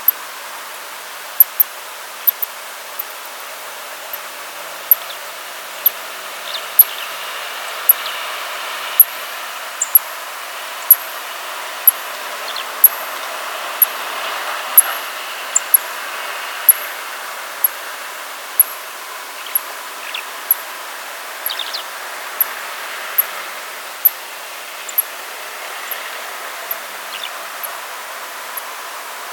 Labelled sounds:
Eurasian Skylark (Alauda arvensis)
- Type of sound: nocturnal flight call